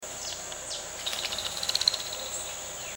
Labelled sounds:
White-winged Cotinga (Xipholena atropurpurea)
- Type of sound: wing sounds
- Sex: male
- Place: RPPN Estação Veracel, Porto Seguro, Bahia, Brazil
- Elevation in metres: 90
- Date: 2013-05-29 06:00